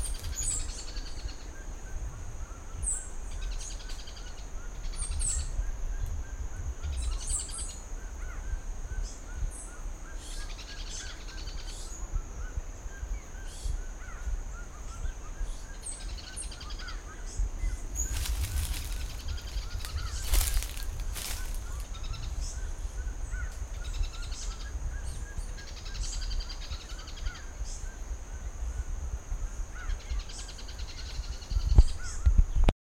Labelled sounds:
Blue Dacnis (Dacnis cayana)
- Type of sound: alarm call